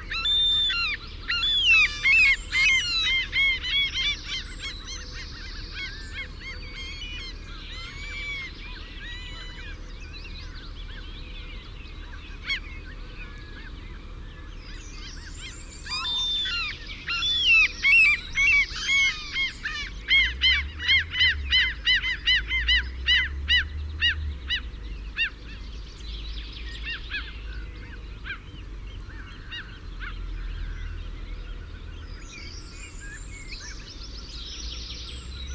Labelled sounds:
Common Gull (Larus canus)